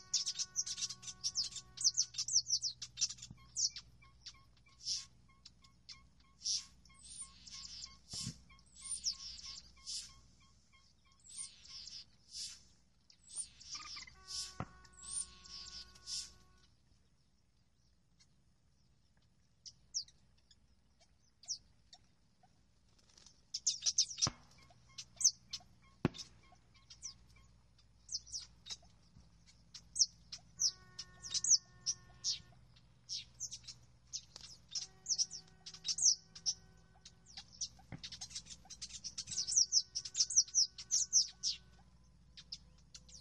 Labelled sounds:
Black-headed Weaver (Ploceus melanocephalus)